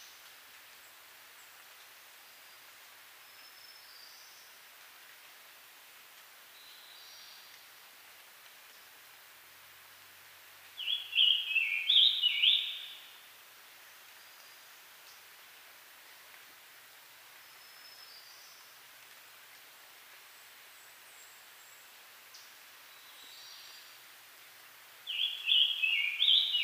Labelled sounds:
Scarlet Tanager (Piranga olivacea)